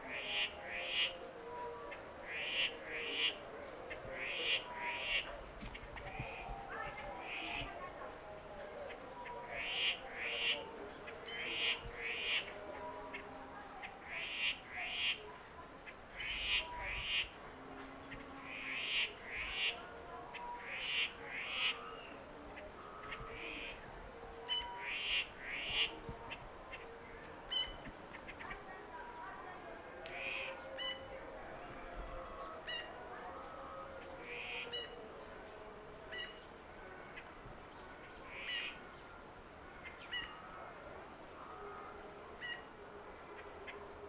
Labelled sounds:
Brown-throated Wattle-eye (Platysteira cyanea)